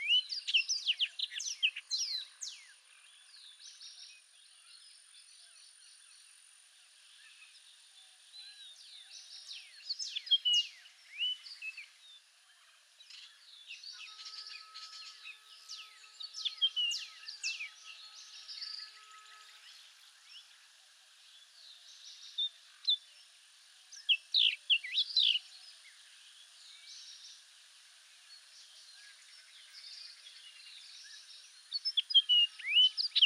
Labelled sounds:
Orchard Oriole (Icterus spurius)
- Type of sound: song